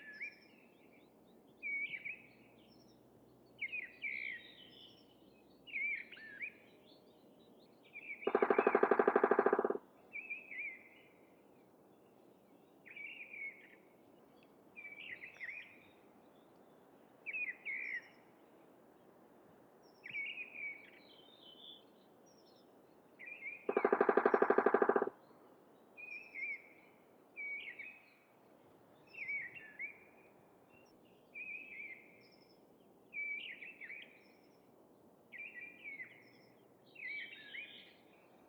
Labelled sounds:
Black Woodpecker (Dryocopus martius)
- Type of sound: drumming